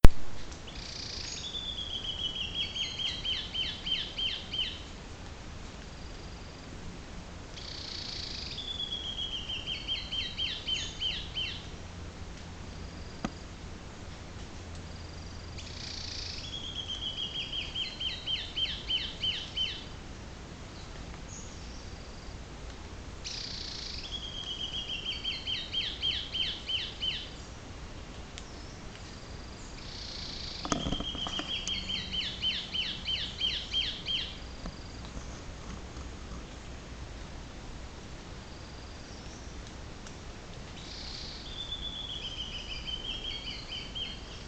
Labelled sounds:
Rufous-breasted Leaftosser (Sclerurus scansor)
- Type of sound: song
- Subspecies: cearensis
- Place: Poções, Bahia, Brazil
- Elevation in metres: 1000
- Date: 2016-02-16 06:30